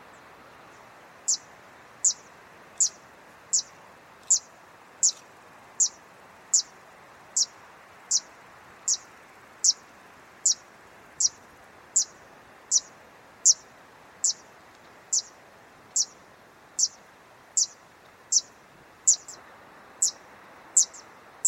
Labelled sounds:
Zitting Cisticola (Cisticola juncidis)
- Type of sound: song